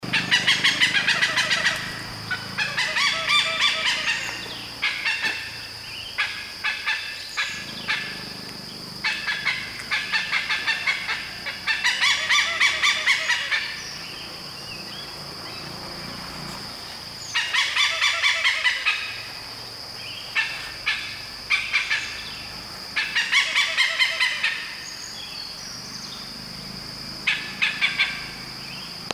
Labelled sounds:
Oriental Pied Hornbill (Anthracoceros albirostris)
- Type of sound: call
- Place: Kaladhungi, Nainital, Uttarakhand, India
- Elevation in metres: 380
- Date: 2012-06-06 07:30